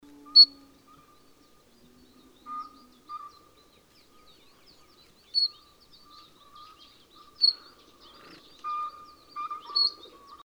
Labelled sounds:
Common Chiffchaff (Phylloscopus collybita)
- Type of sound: call
- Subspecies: tristis
- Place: Aquoel, Kazakhstan
- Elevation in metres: 180
- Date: 2011-04-16 06:37